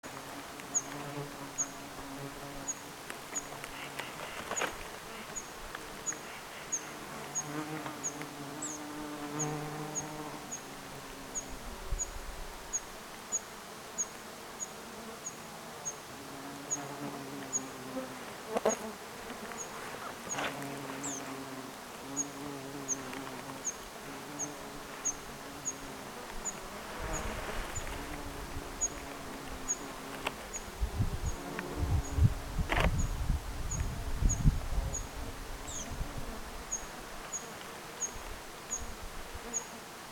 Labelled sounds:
Olive-backed Pipit (Anthus hodgsoni)
- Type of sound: alarm call
- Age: adult
- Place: Momskiy Natsional'nyy Ulus, Sakha Republic, Russian Federation
- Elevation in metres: 750
- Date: 2021-07-06 07:00